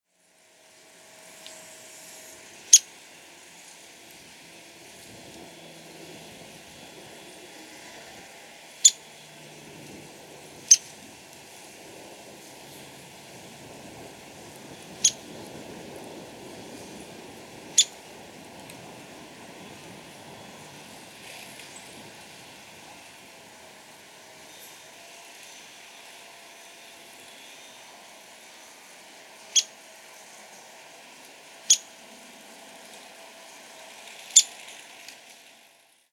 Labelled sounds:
Downy Woodpecker (Dryobates pubescens)
- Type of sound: call
- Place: United States Powderhorn Park, Minneapolis, Hennepin, Minnesota, United States
- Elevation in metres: 260
- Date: 2013-01-17 13:00